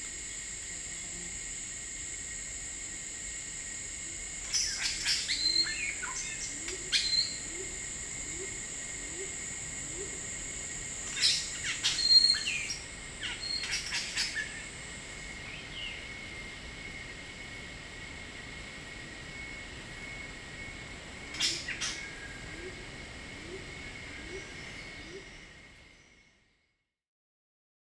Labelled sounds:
Tooth-billed Bowerbird (Scenopoeetes dentirostris)